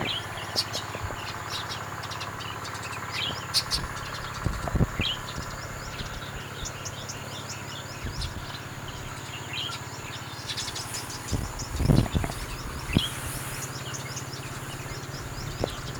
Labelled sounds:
Golden-headed Cisticola (Cisticola exilis)
- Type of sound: song
- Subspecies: volitans
- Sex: male
- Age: adult
- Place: Taiwan, Hualien County, Taiwan Province
- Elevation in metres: 80
- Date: 2020-04-11 06:56